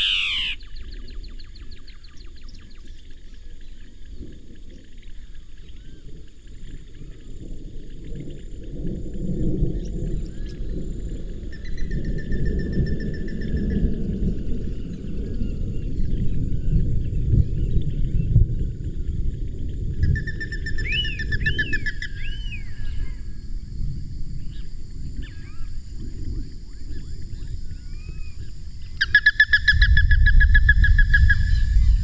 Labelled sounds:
Black-capped Donacobius (Donacobius atricapilla)